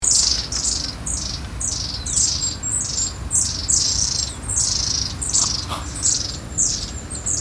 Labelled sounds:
Long-tailed Tit (Aegithalos caudatus)
- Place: Châtillon-la-Palud, Ain, Auvergne-Rhône-Alpes, France
- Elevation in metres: 260
- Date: 2020-11-13 07:50